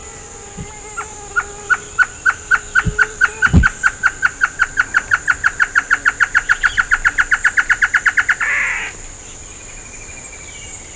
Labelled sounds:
Great Antshrike (Taraba major)
- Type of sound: song
- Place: Noel Kempff Mercado National Park, Flor de Oro, Bolivia
- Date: 2002-11-05 07:40